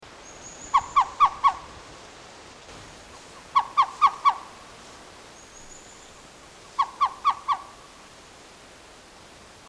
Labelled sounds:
Madagascar Cuckoo (Cuculus rochii)
- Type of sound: song
- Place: Ranomafana National Park, Madagascar
- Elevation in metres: 950
- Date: 1993-10-19
- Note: Previously published on AVoCet as AV10316. Certainty: 100%. ID determined by: seen. Response to playback. GPS: Google Earth